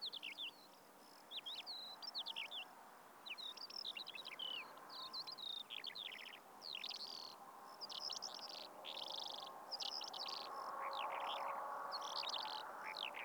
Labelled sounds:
Calandra Lark (Melanocorypha calandra)
- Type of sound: song